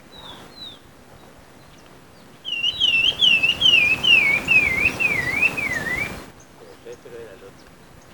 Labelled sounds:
Rufous-browed Peppershrike (Cyclarhis gujanensis)
- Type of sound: call
- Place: Argentina 7 Km al Sur de Federación, Entre Ríos, Argentina
- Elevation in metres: 35
- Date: 2009-02-02 10:30